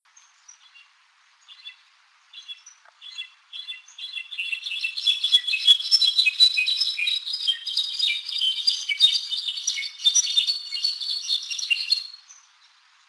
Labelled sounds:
Brown-backed Solitaire (Myadestes occidentalis)
- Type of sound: song
- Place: Reserva Ecológica Sierra de San Juan--La Noria, Nayarit, Mexico
- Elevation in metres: 1600
- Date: 2014-06-20 13:30